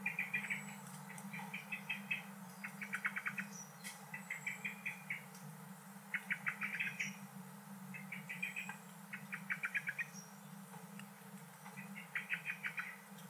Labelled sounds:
Common Blackbird (Turdus merula)
- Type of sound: call